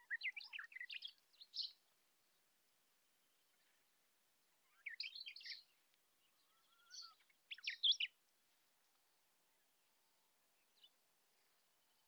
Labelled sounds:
Manchurian Bush Warbler (Horornis canturians)
- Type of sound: song